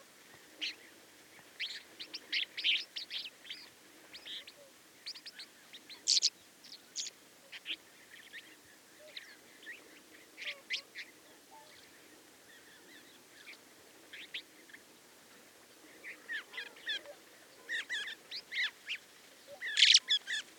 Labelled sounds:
Black Lark (Melanocorypha yeltoniensis)
- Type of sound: call, flight call
- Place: Lake Saumalkol, Korgalzhyn District, Akmola Province, Kazakhstan
- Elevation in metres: 320
- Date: 2018-09-11 14:00
- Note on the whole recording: larger flock of birds that came to the lake to drink